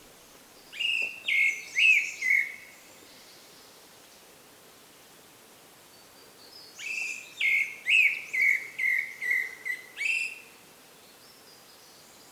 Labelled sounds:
Comoros Thrush (Turdus bewsheri)
- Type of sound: song